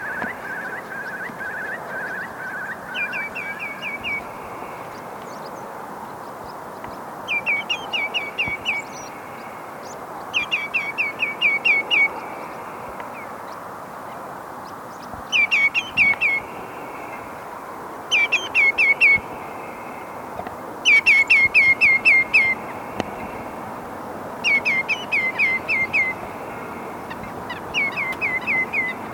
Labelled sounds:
Common Greenshank (Tringa nebularia)
- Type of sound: flight call
- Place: Cork, County Cork, Ireland
- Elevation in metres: 10
- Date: 2017-10-17 18:00
- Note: Bird approaching, flying overhead and then flying away